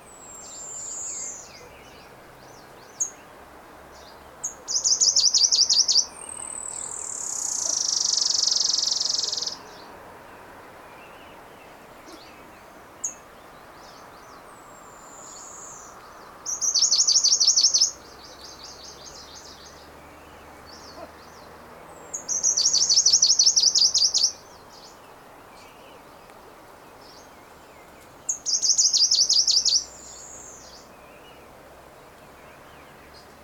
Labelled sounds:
Buff-barred Warbler (Phylloscopus pulcher)
- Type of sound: song